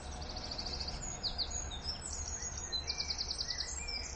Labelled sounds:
Eurasian Wren (Troglodytes troglodytes)
- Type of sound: song
- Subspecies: troglodytes
- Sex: male
- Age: adult
- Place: Płaza Dolna II. (near Płaza), Powiat chrzanowski, Małopolskie, Poland
- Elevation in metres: 340
- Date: 2021-05-23 11:10
- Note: mixed forest, singing from dense bushes